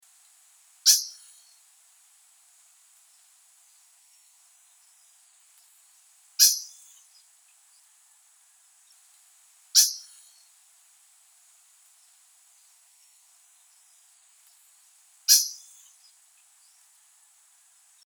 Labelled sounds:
Little Cuckoo (Coccycua minuta)
- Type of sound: call
- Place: Finca San Jorge, Morelia/Caquetá, Colombia
- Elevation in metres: 240
- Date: 2020-04-12 09:30